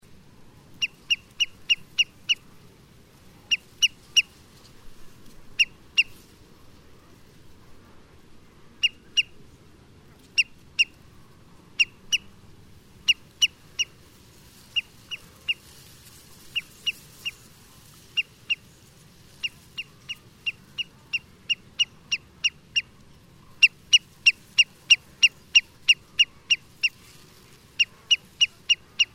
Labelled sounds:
Common Greenshank (Tringa nebularia)
- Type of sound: alarm call
- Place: Delta de l'Ebre, El Montsià, Catalunya, Spain
- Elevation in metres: 0
- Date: 2021-08-16 19:00